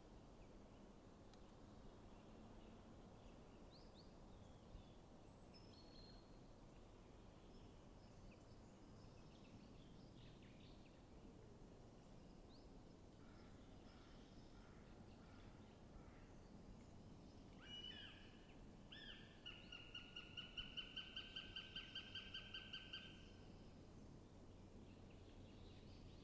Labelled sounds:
Northern Goshawk (Accipiter gentilis)
- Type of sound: call